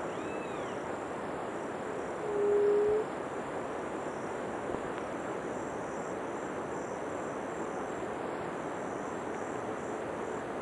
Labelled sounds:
White-tipped Dove (Leptotila verreauxi)
- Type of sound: song